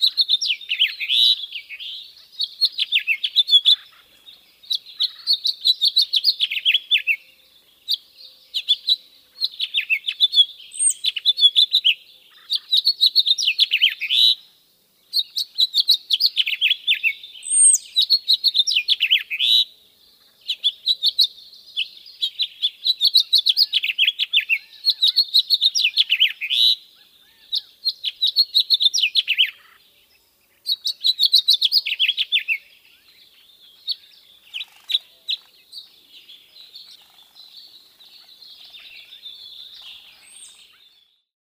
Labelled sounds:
House Finch (Haemorhous mexicanus)
- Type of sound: song